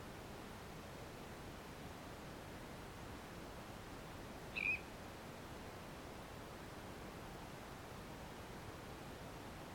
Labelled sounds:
Sandwich Tern (Thalasseus sandvicensis)
- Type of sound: flight call, nocturnal flight call
- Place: Wimborne Dorset, United Kingdom
- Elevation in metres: 20
- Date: 2020-09-15 01:00
- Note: Some noise reduction used, bird recorded at night flying of my near the centre og Wimborne Town